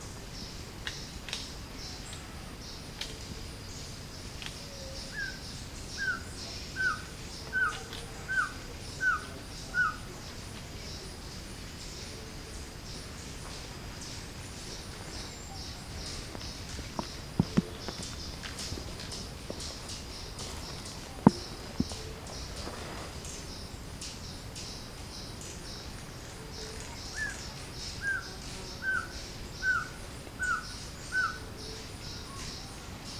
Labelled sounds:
Masked Trogon (Trogon personatus)
- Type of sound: song
- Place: San Lorenzo road, Santa Marta mountains, Magdalena, Colombia
- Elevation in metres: 2200
- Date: 2016-04-05 09:00